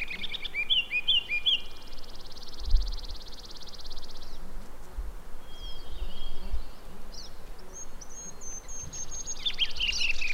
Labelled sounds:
Ruby-crowned Kinglet (Corthylio calendula)